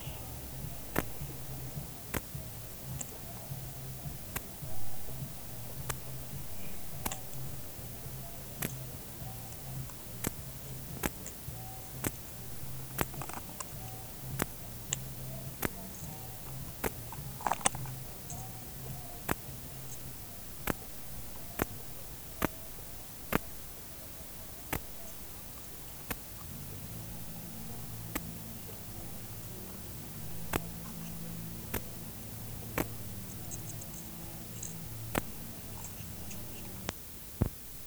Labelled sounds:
Poecilimon inflatus
- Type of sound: calling song